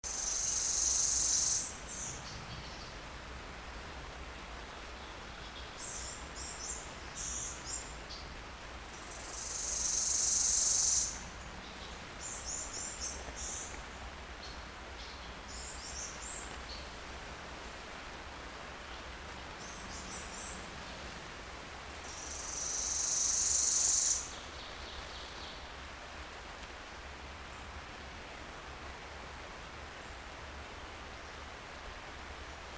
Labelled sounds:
Worm-eating Warbler (Helmitheros vermivorum)
- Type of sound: song
- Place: Bolton Notch State Park, Tolland County, Connecticut, United States
- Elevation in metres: 200
- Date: 2022-06-08 05:30